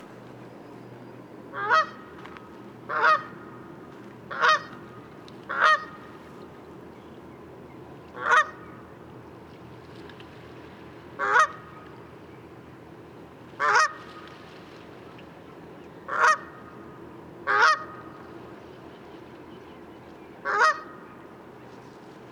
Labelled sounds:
Canada Goose (Branta canadensis)
- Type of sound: call
- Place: Rødbyhavn, Denmark
- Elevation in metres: 0
- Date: 2010-06-02 21:33
- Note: Single bird on the water